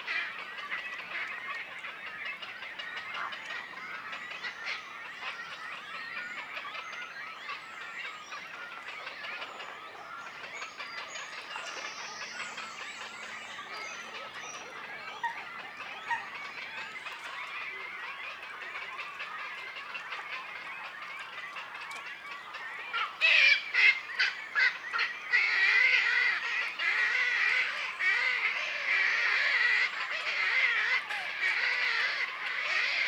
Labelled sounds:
Black-crowned Night Heron (Nycticorax nycticorax)
- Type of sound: begging call
- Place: Hensies, Hainaut, Région wallonne, Belgium
- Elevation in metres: 20
- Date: 2015-07-10 10:00